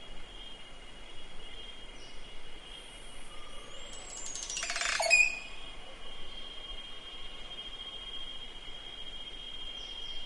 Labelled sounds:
Olive Oropendola (Psarocolius bifasciatus)
- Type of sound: song